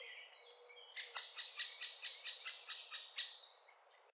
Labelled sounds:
Middle Spotted Woodpecker (Dendrocoptes medius)
- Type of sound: call
- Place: Oder-Spree (near Storkow), Brandenburg, Germany
- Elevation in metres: 60
- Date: 2024-04-24 07:09